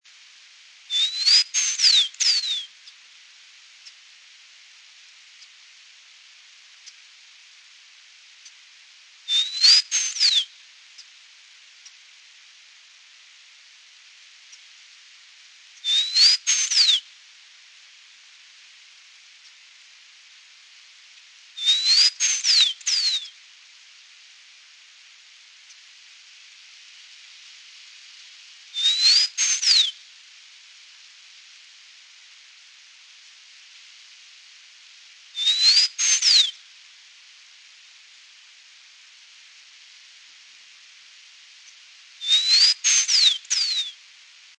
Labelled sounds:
Rufous-collared Sparrow (Zonotrichia capensis)
- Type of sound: song
- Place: Colombia, Tolima, Anzoategui, Palomar
- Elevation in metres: 3600
- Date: 2007-05-12 24:30